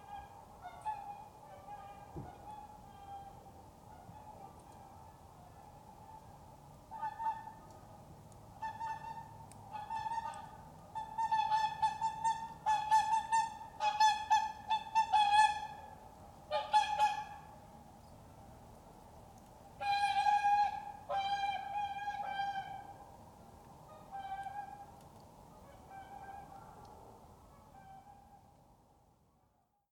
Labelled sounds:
Whooper Swan (Cygnus cygnus)
- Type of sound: flight call